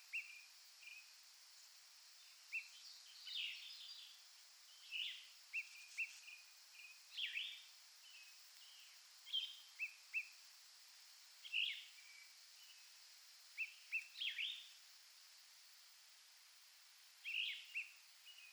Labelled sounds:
Greater Pewee (Contopus pertinax)
- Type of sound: call